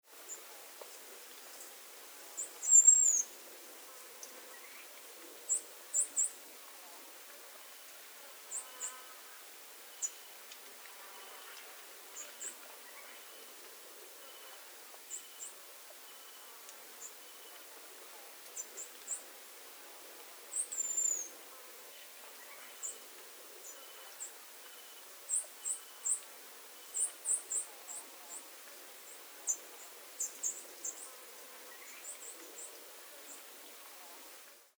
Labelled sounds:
Purplish-mantled Tanager (Iridosornis porphyrocephalus)
- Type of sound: call
- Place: RNA Arrierito Antioqueño, Anorí, Antioquia, Colombia
- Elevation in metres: 1800
- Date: 2017-01-22 10:21
- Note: Same individual featured in XC365240. Habitat: primary forest